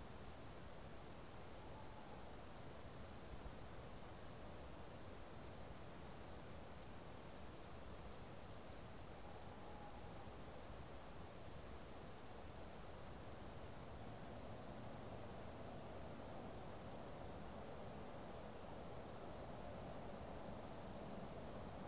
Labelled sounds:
Tawny Owl (Strix aluco)
- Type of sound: song